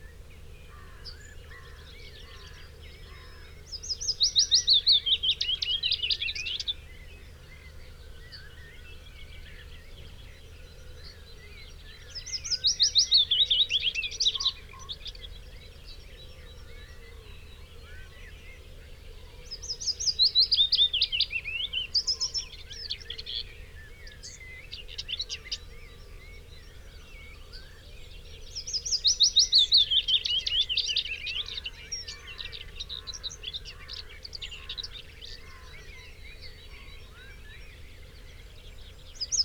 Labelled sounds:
Willow Warbler (Phylloscopus trochilus)
- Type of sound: song